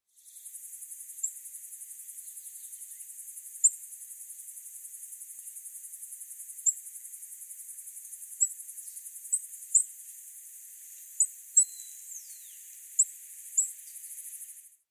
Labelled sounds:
Plain-tailed Warbling Finch (Microspingus alticola)